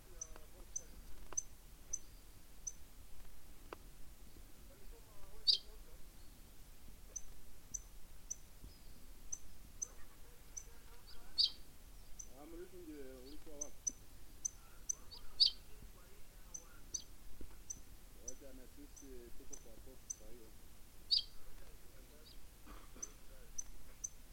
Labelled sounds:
Scarlet-tufted Sunbird (Nectarinia johnstoni)
- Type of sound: call
- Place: Nkanda, Wilaya ya Kisoro, Mkoa wa Magharibi, Uganda
- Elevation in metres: 3400
- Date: 2005-11-19 12:10
- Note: No modification. The recording was taken on the rim of the Gahinga Volcano crater, in the afro-alpine vegetation zone. I saw Scarlet-tufted Sunbirds, but we were in a cloud and I did not see if it was the Scarlet-tufted Sunbird calling. The only other songbird in this area was Streaky Seedeater. Compared with the other recordings on Xenocanto by this species, I believe it was indeed the Scarlet-tufted Sunbirds making the calls